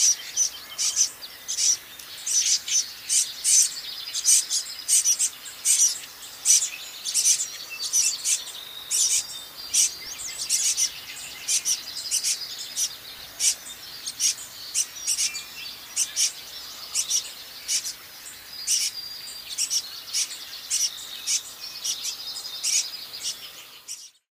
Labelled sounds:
House Wren (Troglodytes aedon)
- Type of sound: begging call